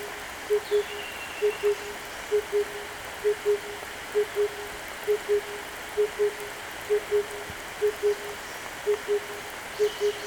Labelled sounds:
Oriental Cuckoo (Cuculus optatus)
- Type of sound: song